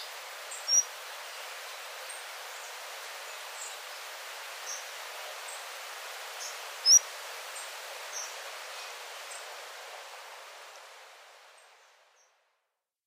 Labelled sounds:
Velvety Black Tyrant (Knipolegus nigerrimus)
- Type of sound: call
- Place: Caraca Monastery, Minas Gerais, Brazil
- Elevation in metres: 1300
- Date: 2016-09-22 15:30